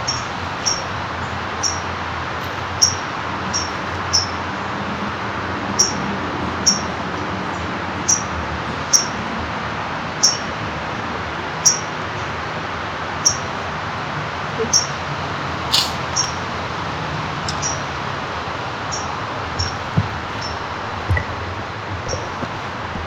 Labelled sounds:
Northern Waterthrush (Parkesia noveboracensis)